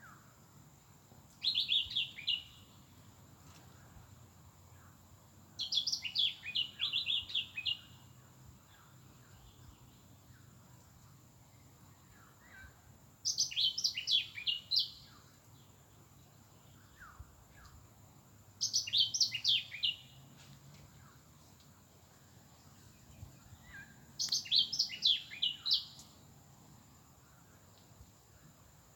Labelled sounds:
Lemon-bellied Flyrobin (Microeca flavigaster)
- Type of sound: dawn song
- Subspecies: flavigaster
- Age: adult
- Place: Nightcliff, Darwin Municipality, Northern Territory, Australia
- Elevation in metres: 10
- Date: 2022-02-21 06:00